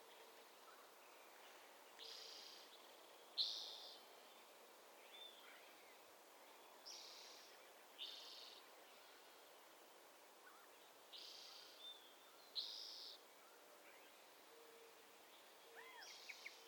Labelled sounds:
California Thrasher (Toxostoma redivivum)
- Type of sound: song